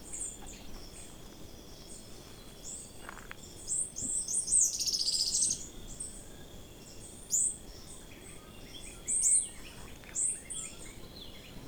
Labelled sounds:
Yellow-headed Brushfinch (Atlapetes flaviceps)
- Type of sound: song